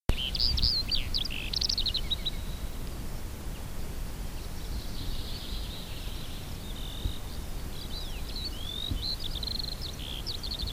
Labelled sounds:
Eurasian Skylark (Alauda arvensis)
- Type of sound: song
- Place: Parentis-en-Born, Landes forest, Aquitaine, France
- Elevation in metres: 40
- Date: 2016-03-21 11:00
- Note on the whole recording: Several birds were flying low over the ground while singing. Song coming from the ground in open area with tall grasses and gorses, surrounded by patches of young pines